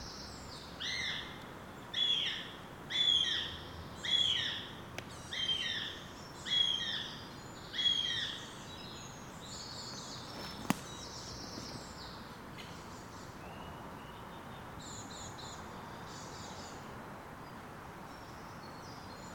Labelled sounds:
Northern Goshawk (Accipiter gentilis)
- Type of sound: begging call, call
- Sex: female
- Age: juvenile
- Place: Berlin, Berlin, Germany
- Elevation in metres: 40
- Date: 2020-07-19 10:13
- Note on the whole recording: Juvenile female goshawk, observed for several days, each time for more than 30 minutes at the exact same location. Each time same behaviour, begging call, no other goshawks seen. Urban location (exact location undisclosed to protect from poachers). Although goshawks are generally secretive, urban goshawks are probably less so. Some people commenting on the goshawk can be heard towards the end of the recording. Several persons came to me and reacted positively when told that it was a goshawk